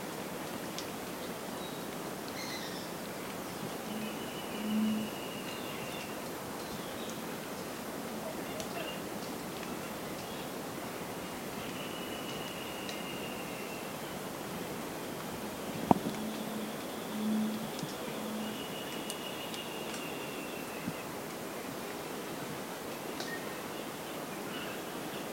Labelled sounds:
Red-ruffed Fruitcrow (Pyroderus scutatus)
- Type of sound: song